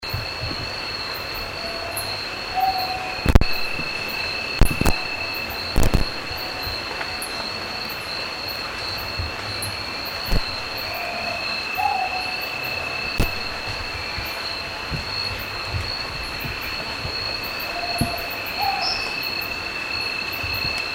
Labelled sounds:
Tropical Screech Owl (Megascops choliba)
- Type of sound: song
- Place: PNN Cueva de los Guácharos, Acevedo, Huila, Colombia
- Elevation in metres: 2000
- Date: 2013-11-02 20:00